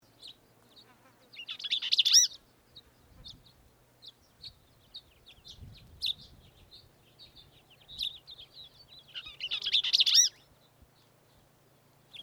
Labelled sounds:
Bell's Vireo (Vireo bellii)
- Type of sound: song
- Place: Bahía de Kino, Sonora, Mexico
- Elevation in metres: 0
- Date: 2013-03-31 08:30
- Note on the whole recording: A bird vocalizing close to nest in Sweet Mangrove Maytenus phyllanthoides